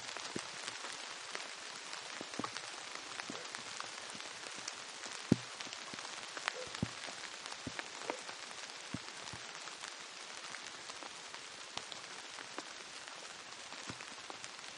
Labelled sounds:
Northern Raven (Corvus corax)
- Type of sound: call